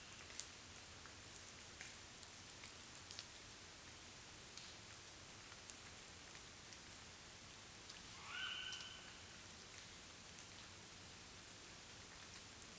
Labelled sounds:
Tawny Owl (Strix aluco)